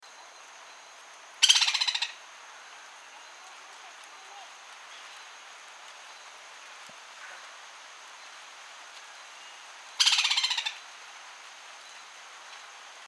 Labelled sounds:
White-naped Woodpecker (Chrysocolaptes festivus)
- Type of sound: call
- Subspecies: festivus
- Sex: female
- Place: Melghat Tiger Reserve, Maharashtra, India
- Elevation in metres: 650
- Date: 2016-01-29 14:59
- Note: Sme bird as XC409694, XC409695